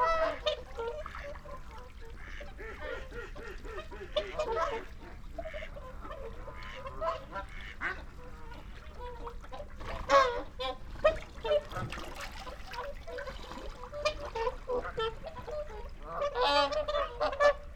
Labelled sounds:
Whooper Swan (Cygnus cygnus)